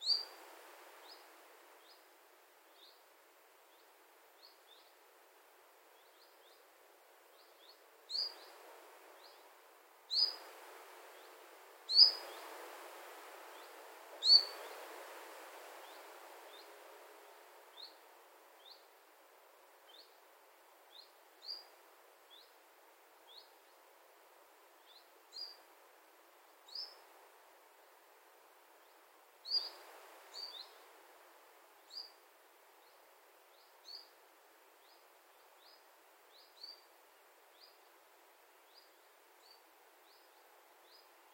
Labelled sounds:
Common Chiffchaff (Phylloscopus collybita)
- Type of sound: call